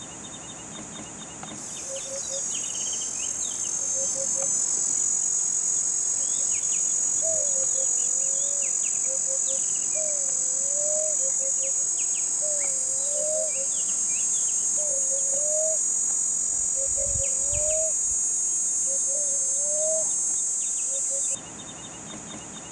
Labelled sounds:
Namaqua Dove (Oena capensis)
- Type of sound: call
- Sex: male
- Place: Graaff-Reinet, Western District, Eastern Cape, South Africa
- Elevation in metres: 800
- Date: 2015-11-06 18:00
- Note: Soft calls given from a single male perched in arid karoo thornveld